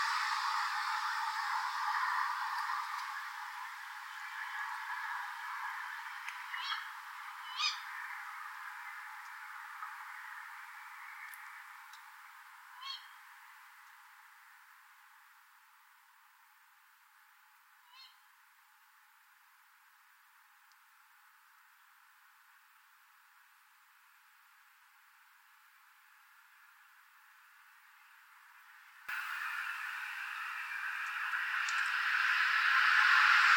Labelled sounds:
Tawny Owl (Strix aluco)
- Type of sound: call
- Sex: female
- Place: Bobingen / Schwettinger -in Bayern, Germany
- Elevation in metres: 516
- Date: 2019-09-23